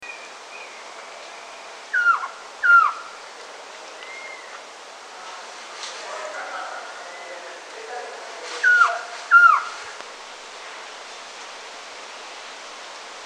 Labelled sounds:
Collared Trogon (Trogon collaris)
- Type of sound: song
- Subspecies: puella
- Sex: male
- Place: Cañon del Sumidero, Chiapas, Mexico
- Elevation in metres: 1200
- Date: 2015-03-21 10:12